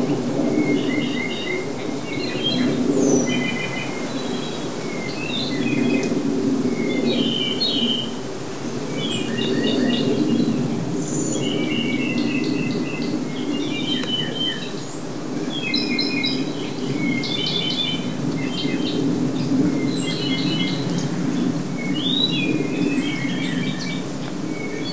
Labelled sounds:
Ryukyu Robin (Larvivora komadori)
- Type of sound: song